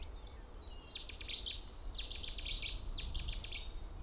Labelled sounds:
Cetti's Warbler (Cettia cetti)
- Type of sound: song
- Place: East Cambridgeshire District (near Wicken), Cambridgeshire, England, United Kingdom
- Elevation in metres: 0
- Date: 2022-05-05 11:00